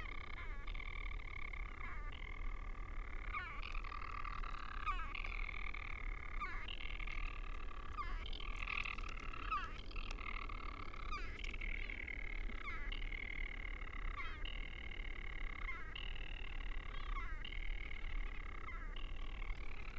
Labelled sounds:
European Storm Petrel (Hydrobates pelagicus)
- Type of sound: song